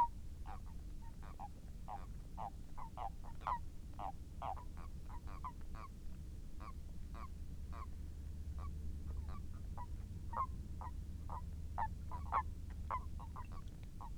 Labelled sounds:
Common Toad (Bufo bufo)
- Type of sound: advertisement call